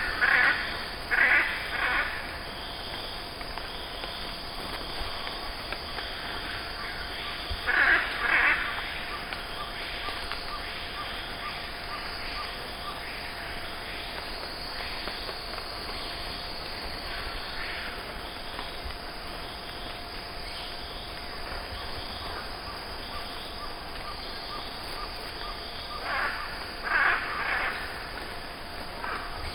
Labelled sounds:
Hyacinth Macaw (Anodorhynchus hyacinthinus)
- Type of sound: call